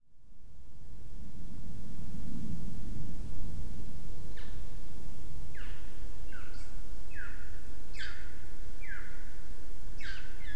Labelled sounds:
Boreal Owl (Aegolius funereus)
- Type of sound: nocturnal flight call
- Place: Robertsfors Ö, Robertsfors Municipality, Västerbottens län, Sweden
- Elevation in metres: 0
- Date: 2022-10-16 23:00